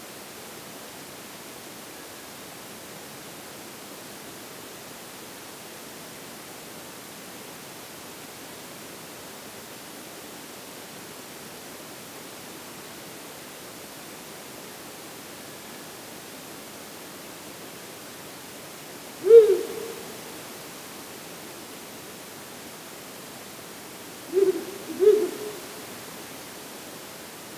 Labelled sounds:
Ural Owl (Strix uralensis)
- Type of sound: duet